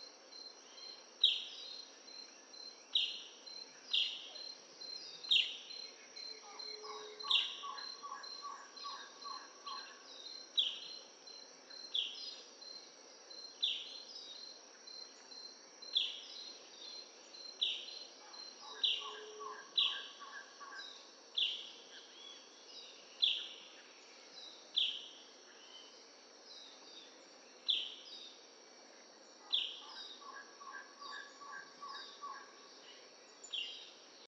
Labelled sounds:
Boat-billed Flycatcher (Megarynchus pitangua)
- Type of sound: dawn song